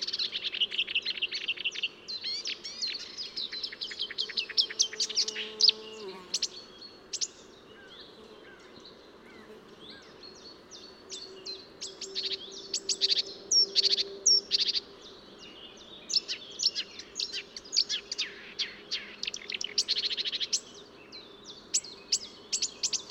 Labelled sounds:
Marsh Warbler (Acrocephalus palustris)
- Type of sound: song